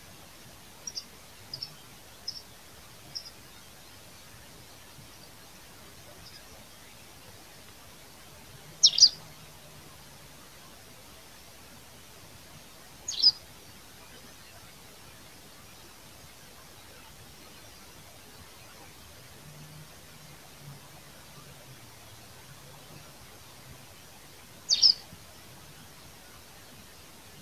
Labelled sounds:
White Wagtail (Motacilla alba)
- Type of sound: song